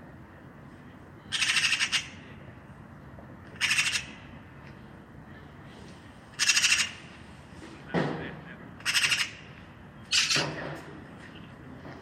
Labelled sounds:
Eurasian Magpie (Pica pica)
- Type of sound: alarm call